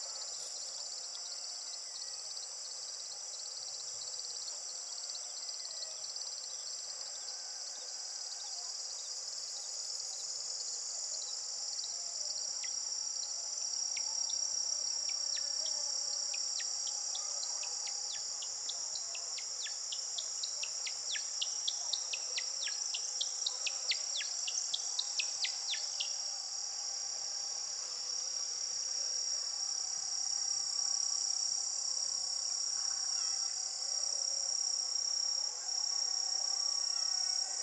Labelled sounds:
American Woodcock (Scolopax minor)
- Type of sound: song